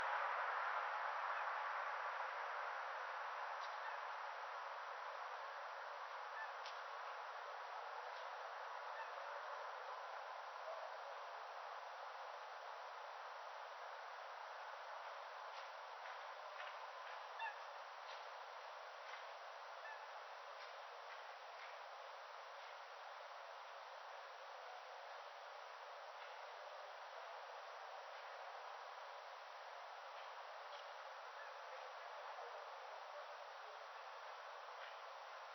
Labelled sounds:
Eurasian Coot (Fulica atra)
- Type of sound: nocturnal flight call
- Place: Dresden, Dresden, Sachsen, Germany
- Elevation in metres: 110
- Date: 2018-04-02 23:53